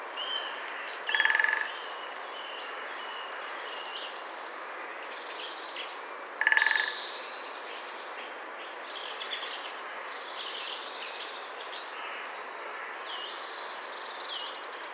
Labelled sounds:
Great Spotted Woodpecker (Dendrocopos major)
- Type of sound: drumming
- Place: Gif-sur-Yvette, Essonne, Île-de-France, France
- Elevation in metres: 70
- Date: 2020-01-11 08:30